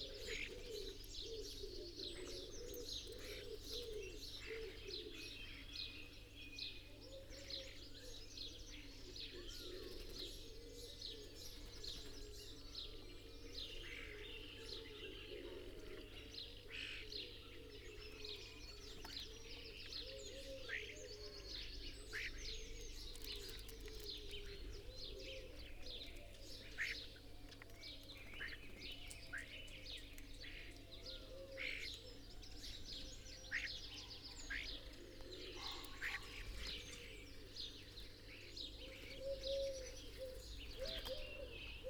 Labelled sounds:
Common Starling (Sturnus vulgaris)
- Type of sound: call